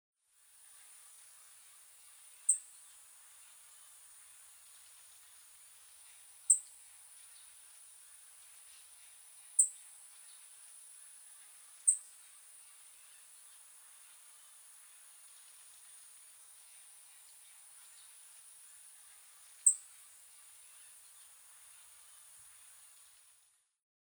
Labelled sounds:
Cape May Warbler (Setophaga tigrina)
- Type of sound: call
- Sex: male
- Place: Flamingo, Everglades National Park, Florida, United States
- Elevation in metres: 0
- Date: 2014-01-26 11:23
- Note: actively foraging in fig tree, same bird as recording XC166086